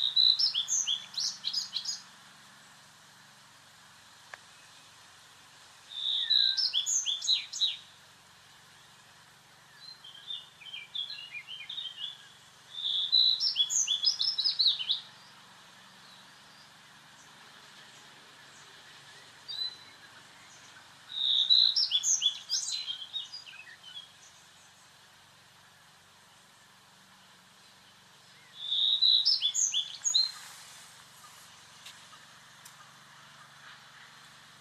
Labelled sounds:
Common Redstart (Phoenicurus phoenicurus)
- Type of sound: song